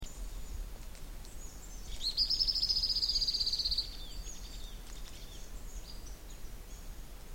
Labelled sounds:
Grey Elaenia (Myiopagis caniceps)
- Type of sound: song
- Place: Caratuva, Parque Nacional das Araucárias, Ponte serrada, Santa Catarina, Brazil
- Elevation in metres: 1000
- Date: 2008-10-18